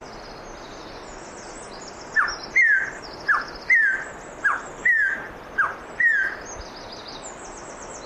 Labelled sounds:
Giant Laughingthrush (Ianthocincla maxima)
- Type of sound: call
- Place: Balang Shan Road, Wolong, Sichuan, China
- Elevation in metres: 3500
- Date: 2011-06-08